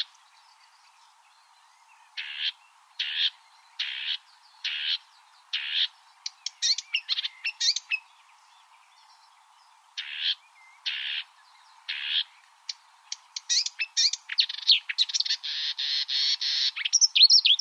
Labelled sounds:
Marsh Warbler (Acrocephalus palustris)
- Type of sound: song